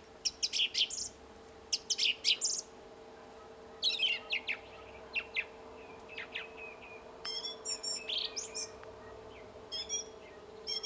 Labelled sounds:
Song Thrush (Turdus philomelos)
- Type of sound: song